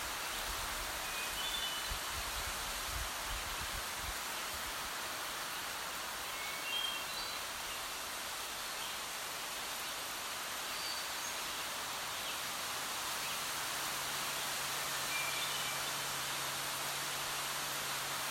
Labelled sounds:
Hermit Thrush (Catharus guttatus)
- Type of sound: song